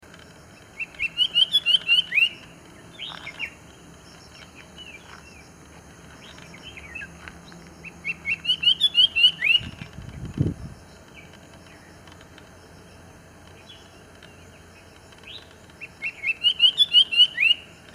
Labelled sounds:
Black-headed Cuckooshrike (Lalage melanoptera)
- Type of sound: song
- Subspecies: sykesi
- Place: Navelim Wetlands, North Goa, Goa, India
- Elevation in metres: 10
- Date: 2014-06-15 11:00